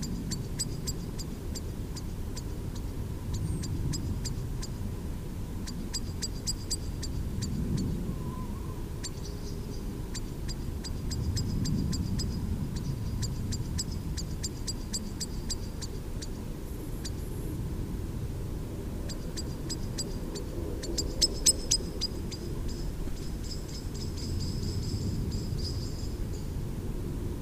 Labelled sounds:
Common Blackbird (Turdus merula)
- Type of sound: alarm call